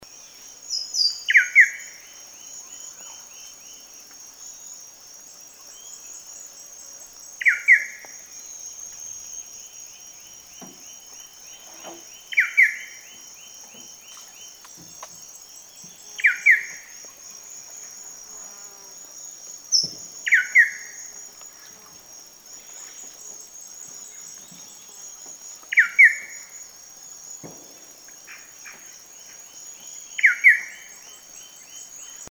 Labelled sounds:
Buff-breasted Wren (Cantorchilus leucotis)
- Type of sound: song
- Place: Anavilhanas Archipelago, Amazonas, Brazil
- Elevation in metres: 10
- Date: 2001-07-01 07:05
- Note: Edge of flooded forest (igapó), along "shore" of lake - probably after inadvertent playback directed at Sakesphorus canadensis )